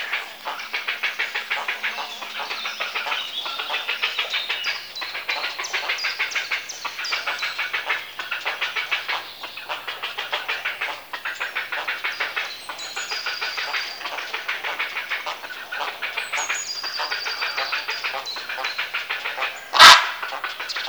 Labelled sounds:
Grey Heron (Ardea cinerea)